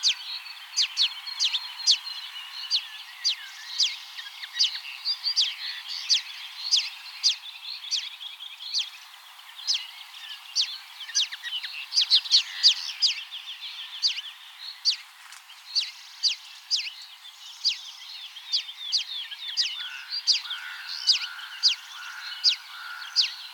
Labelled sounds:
Common Linnet (Linaria cannabina)
- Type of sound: begging call